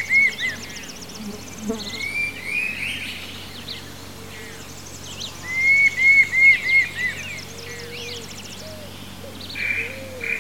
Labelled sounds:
Red-billed Scythebill (Campylorhamphus trochilirostris)
- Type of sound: song